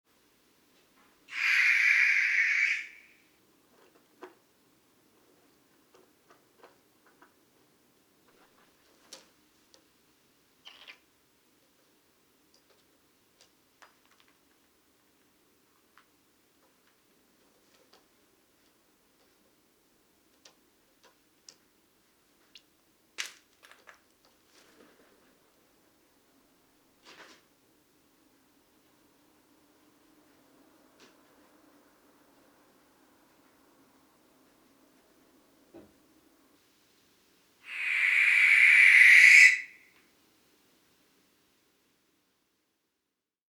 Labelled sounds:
Western Barn Owl (Tyto alba)
- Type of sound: song
- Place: North Norfolk District (near Holt), Norfolk, England, United Kingdom
- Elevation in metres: 60
- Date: 2014-06-04 00:00